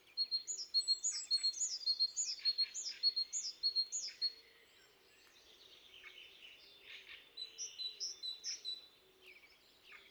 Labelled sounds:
Great Tit (Parus major)
- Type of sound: call